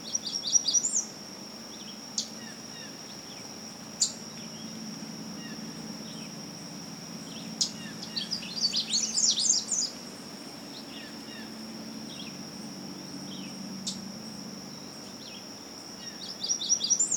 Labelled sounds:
Canada Warbler (Cardellina canadensis)